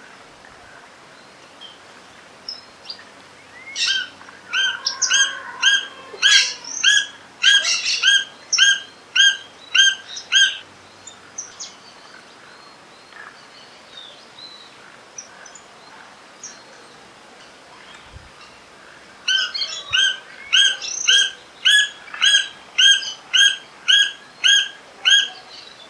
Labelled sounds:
Green-barred Woodpecker (Colaptes melanochloros)
- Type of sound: song